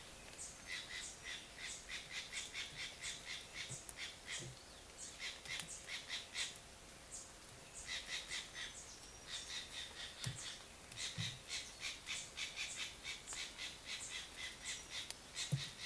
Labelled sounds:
Inca Jay (Cyanocorax yncas)
- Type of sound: call
- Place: San Pedro de los Milagros, Antioquia, Colombia
- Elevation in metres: 2721
- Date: 2021-04-16 05:48